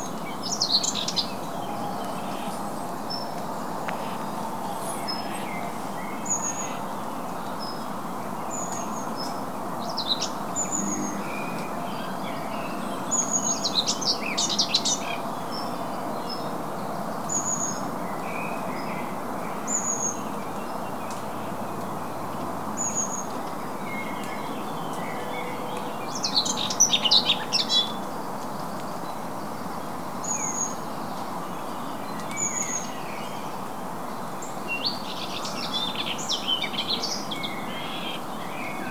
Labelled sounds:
Common Whitethroat (Curruca communis)
- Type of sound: song